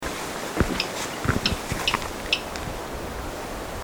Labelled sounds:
Juan Fernandez Tit-Tyrant (Anairetes fernandezianus)
- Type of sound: call
- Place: Juan Fernández, Valparaiso, Región de Valparaíso, Chile
- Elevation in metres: 460
- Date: 2016-11-21 10:30